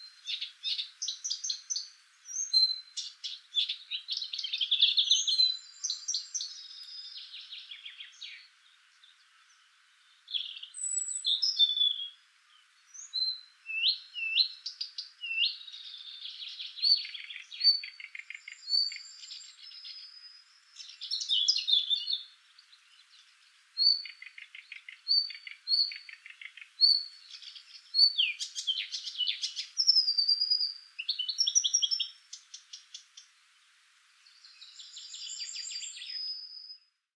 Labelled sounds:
Blyth's Reed Warbler (Acrocephalus dumetorum)
- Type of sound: song